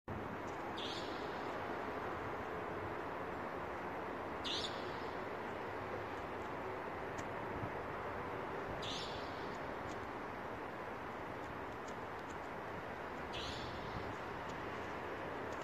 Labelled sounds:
Savanna Nightjar (Caprimulgus affinis)
- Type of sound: call
- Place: Taiwan (near New Taipei), New Taipei City, Taiwan
- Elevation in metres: 0
- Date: 2019-05-07 23:30
- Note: no post-production, sex unknown